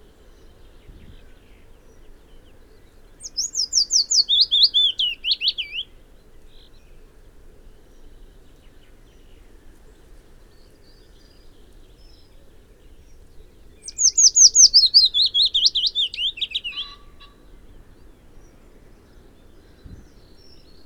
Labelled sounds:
Willow Warbler (Phylloscopus trochilus)
- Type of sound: song